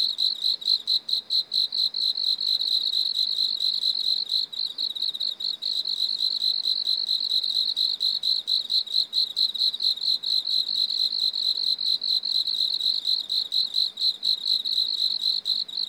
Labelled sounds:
Japanese burrowing cricket (Velarifictorus micado)
- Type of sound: calling song